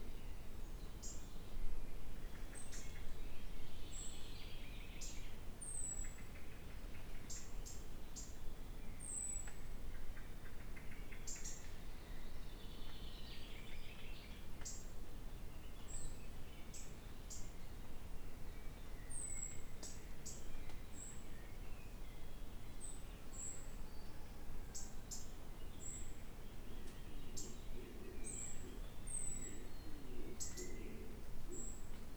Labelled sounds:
Trocaz Pigeon (Columba trocaz)
- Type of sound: call